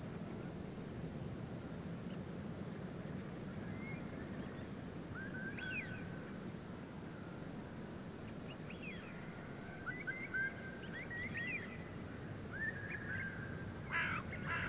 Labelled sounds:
Redwing (Turdus iliacus)
- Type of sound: nocturnal flight call